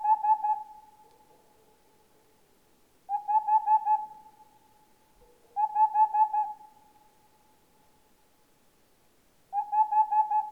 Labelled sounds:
Boreal Owl (Aegolius funereus)
- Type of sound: song